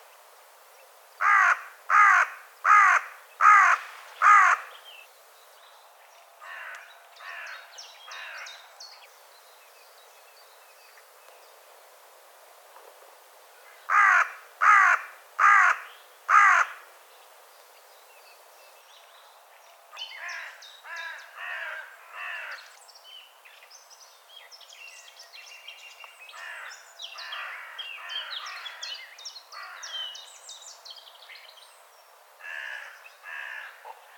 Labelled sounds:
Carrion Crow (Corvus corone)
- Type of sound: call
- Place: Latrille, Pyrénées-Atlantiques, Aquitaine, France
- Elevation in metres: 200
- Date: 2023-03-15 10:30